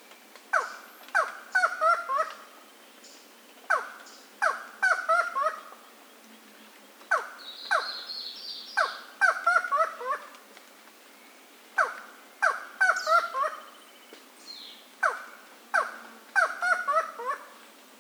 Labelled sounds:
Cryptic Forest Falcon (Micrastur mintoni)